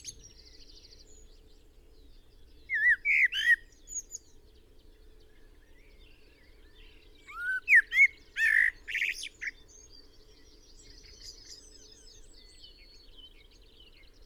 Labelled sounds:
Common Blackbird (Turdus merula)
- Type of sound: song
- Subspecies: merula
- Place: Ryedale District, (near Helperthorpe), North Yorkshire, England, United Kingdom
- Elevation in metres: 80
- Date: 2019-06-03 05:31